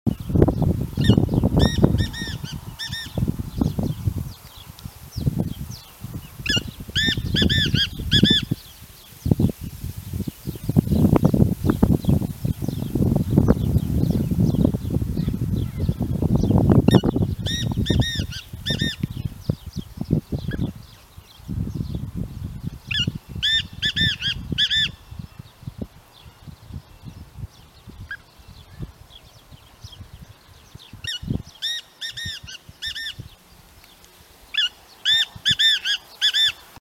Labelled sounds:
Black Francolin (Francolinus francolinus)
- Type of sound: song
- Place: Latchi, Cyprus
- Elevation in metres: 20
- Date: 2018-04-02 18:00
- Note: Two calling